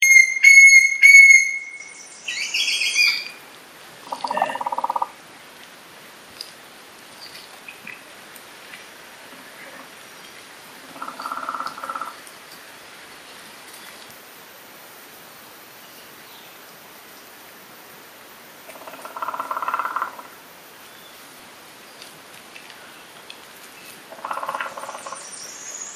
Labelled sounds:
Ringed Woodpecker (Celeus torquatus)
- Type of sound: drumming, song
- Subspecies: tinnunculus
- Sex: male
- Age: adult
- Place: Reserva Natural da Vale - Linhares, Espirito Santo, Brazil
- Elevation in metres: 70
- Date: 2019-10-18 8:54